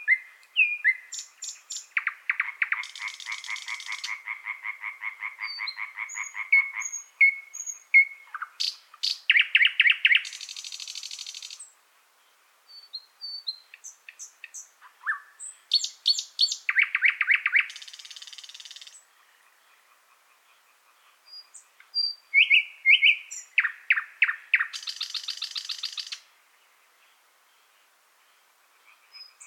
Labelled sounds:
Thrush Nightingale (Luscinia luscinia)
- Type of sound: song